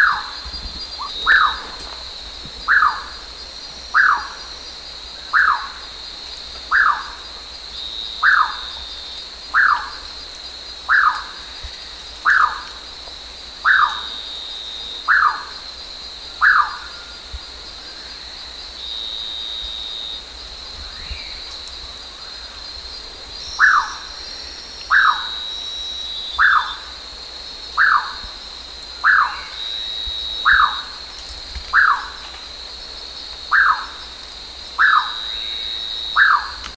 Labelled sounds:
Yucatan Poorwill (Nyctiphrynus yucatanicus)
- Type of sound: song